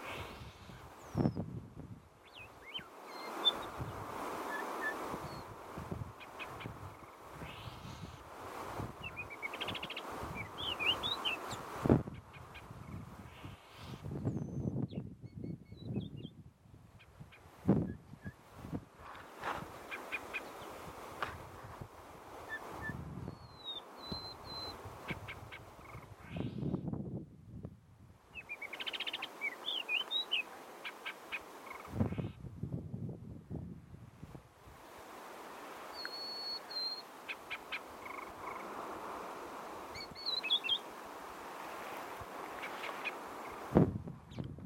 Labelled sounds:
Chestnut-vented Warbler (Curruca subcoerulea)
- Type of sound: song